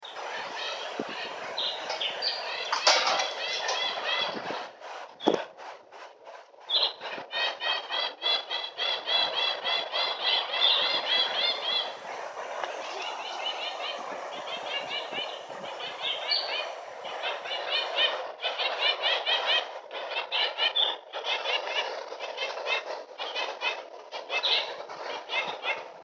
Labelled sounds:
Yellow-bellied Greenbul (Chlorocichla flaviventris)
- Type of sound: call
- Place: Cape Vidal, Isimangaliso Wetland Park, South Africa
- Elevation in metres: 60
- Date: 2018-12-30 12:52